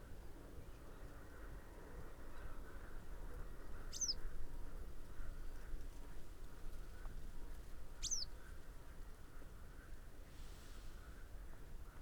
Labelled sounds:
Western Yellow Wagtail (Motacilla flava)